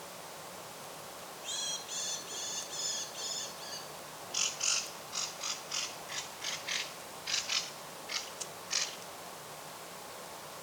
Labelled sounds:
Fieldfare (Turdus pilaris)
- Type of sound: call
- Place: Chassey, Côte-d'Or, Bourgogne-Franche-Comté, France
- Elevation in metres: 320
- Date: 2023-04-10 01:36